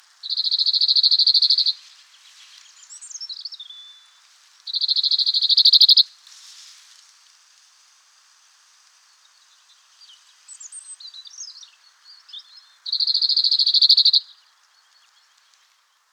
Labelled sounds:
Cirl Bunting (Emberiza cirlus)
- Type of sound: song
- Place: Forêt Domaniale des Trois Pignons (near Arbonne-la-Forêt), Seine-et-Marne, Île-de-France, France
- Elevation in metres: 70
- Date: 2020-02-22 07:30